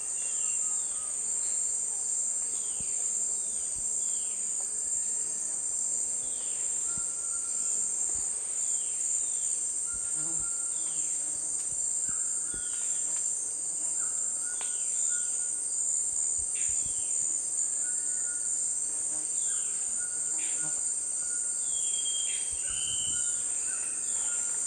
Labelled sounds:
Black-spotted Bare-eye (Phlegopsis nigromaculata)